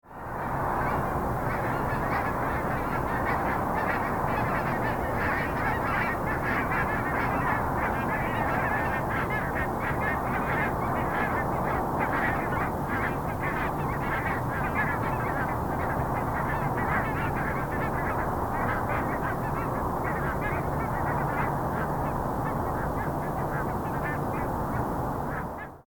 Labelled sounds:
Barnacle Goose (Branta leucopsis)
- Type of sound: flight call, nocturnal flight call
- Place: Helsinki, Helsinki, Uusimaa, Finland
- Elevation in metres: 40
- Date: 2019-10-08 23:23